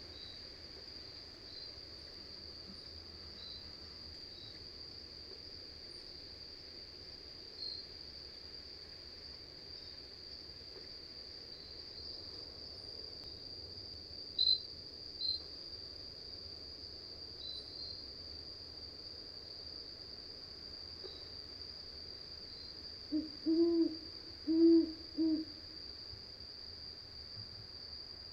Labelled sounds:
Great Horned Owl (Bubo virginianus)
- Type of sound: call